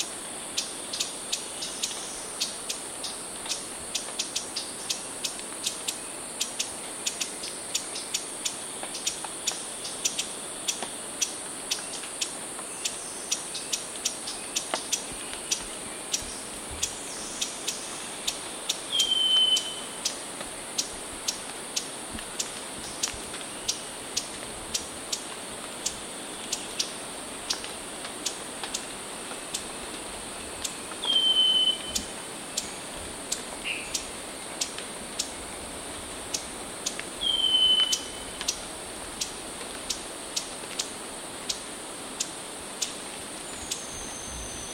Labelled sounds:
Eyebrowed Wren-Babbler (Napothera epilepidota)
- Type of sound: call